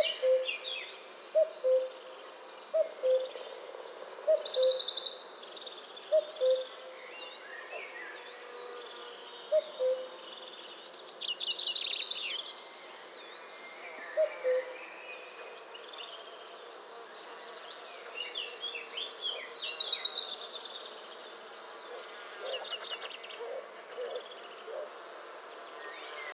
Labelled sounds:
Common Cuckoo (Cuculus canorus)
- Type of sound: song